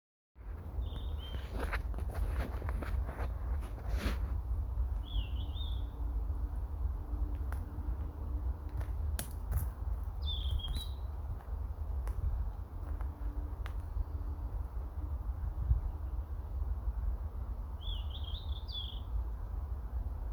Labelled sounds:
Yellow-rumped Flycatcher (Ficedula zanthopygia)
- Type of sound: song
- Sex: male
- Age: adult
- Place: 장항습지 (near Goyang-si), Gyeonggi-do, South Korea
- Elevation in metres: 10
- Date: 2021-05-19 11:00